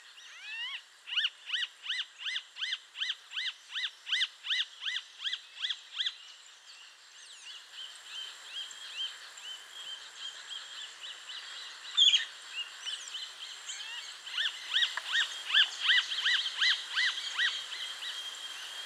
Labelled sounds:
Roadside Hawk (Rupornis magnirostris)
- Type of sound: song
- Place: Parque Nacional del Arroz (La Guaira)Estación Ferrocarril Caldas Viejo, Alvarado, Tolima, Colombia
- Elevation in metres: 400
- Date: 2020-01-10 13:53